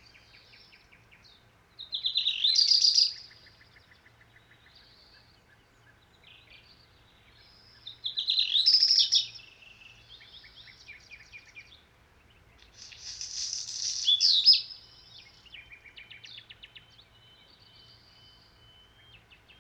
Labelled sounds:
Black Redstart (Phoenicurus ochruros)
- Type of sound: song